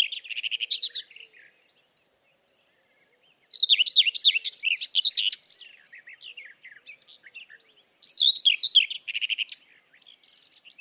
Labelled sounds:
Common Whitethroat (Curruca communis)
- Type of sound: song